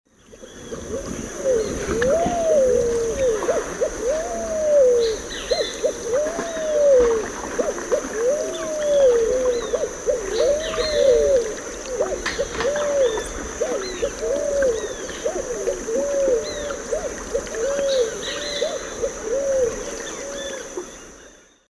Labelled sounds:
Pale-vented Pigeon (Patagioenas cayennensis)
- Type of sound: song
- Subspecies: cayennensis
- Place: Orellana: 'Yuturi Lodge', s-bank Río Napo, Ecuador
- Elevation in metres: 220
- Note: Moore et al. 2013: Bird Sounds of Ecuador DVD 2 or more birds at early dawn